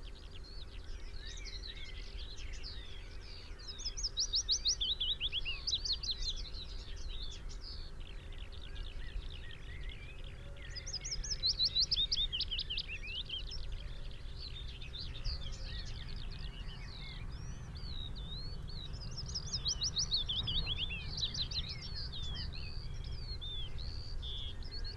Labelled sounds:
Willow Warbler (Phylloscopus trochilus)
- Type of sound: song